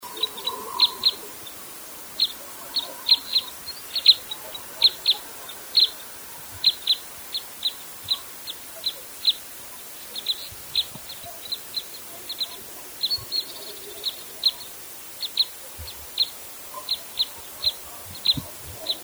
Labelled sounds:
Red Crossbill (Loxia curvirostra)
- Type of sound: call
- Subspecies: curvirostra
- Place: Harwood Forest, Northumberland, United Kingdom
- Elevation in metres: 276
- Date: 2011-01-27 09:30